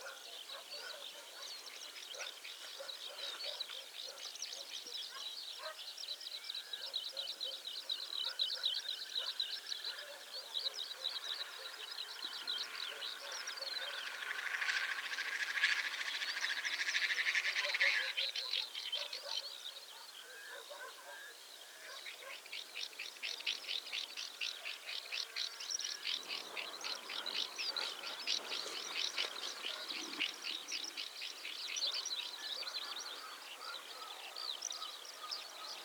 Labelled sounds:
Swinhoe's Snipe (Gallinago megala)